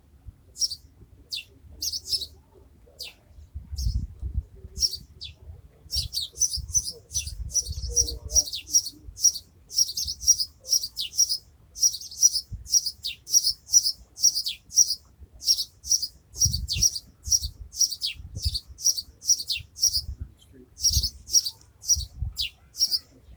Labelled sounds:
Italian Sparrow (Passer italiae)
- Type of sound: call
- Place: Sorrento, Città Metropolitana di Napoli, Campania, Italy
- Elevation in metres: 30
- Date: 2017-06-11 08:48